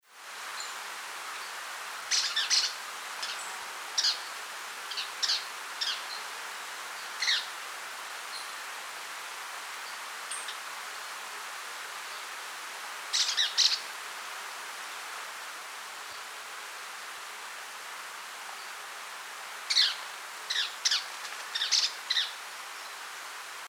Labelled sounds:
Rufous-breasted Chat-Tyrant (Ochthoeca rufipectoralis)
- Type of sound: call
- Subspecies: obfuscata
- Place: Finca La Carbonera (canon del rio Toche), Tolima, Colombia
- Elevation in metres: 2800
- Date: 1998-06-10 10:23
- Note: Two couples, some persecutions. Cut 1 of 2 one recording